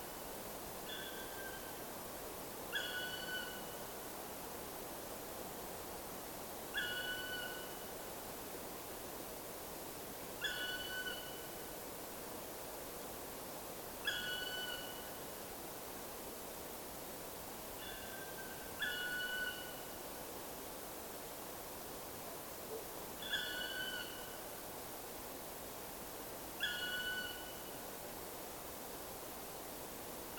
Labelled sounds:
Black Woodpecker (Dryocopus martius)